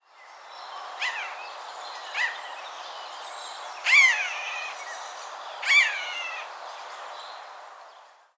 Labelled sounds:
Eurasian Jay (Garrulus glandarius)
- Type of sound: call
- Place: Tychy, Tychy, śląskie, Poland
- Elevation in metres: 260
- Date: 2019-06-13 07:08
- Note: Mixed forest, high pass filter 800 Hz 24 dB, ZOOM H1n